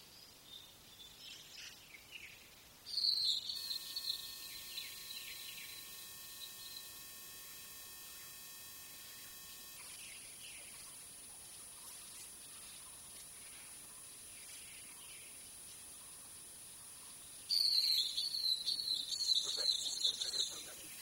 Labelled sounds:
Long-tailed Broadbill (Psarisomus dalhousiae)
- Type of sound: song